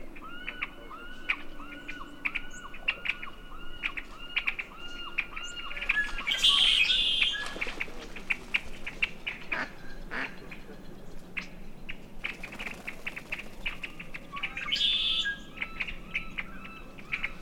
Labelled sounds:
Red-winged Blackbird (Agelaius phoeniceus)